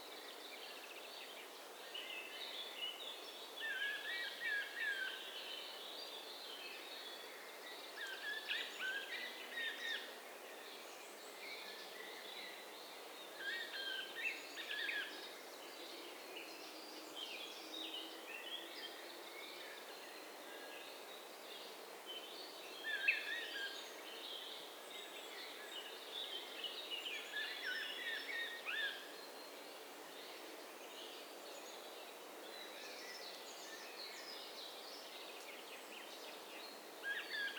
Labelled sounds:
Common Blackbird (Turdus merula)